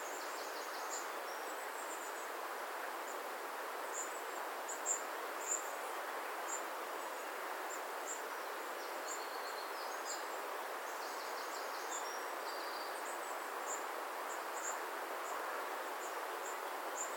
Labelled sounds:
Eurasian Wren (Troglodytes troglodytes)
- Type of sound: begging call